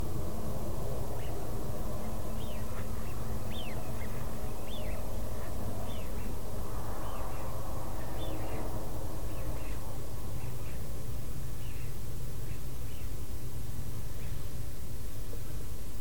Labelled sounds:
Eurasian Wigeon (Mareca penelope)
- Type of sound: flight call, nocturnal flight call
- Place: Great Britain (near Hunmanby), North Yorkshire, England, United Kingdom
- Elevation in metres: 60
- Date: 2020-11-08 00:23